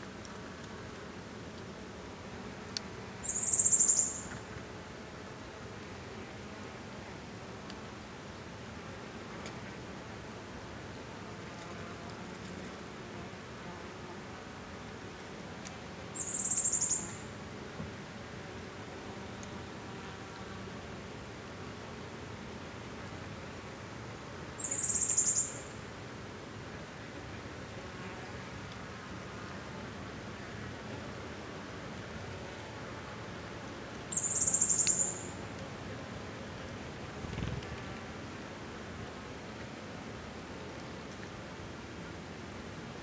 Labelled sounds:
Rusty-flanked Treecreeper (Certhia nipalensis)
- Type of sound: song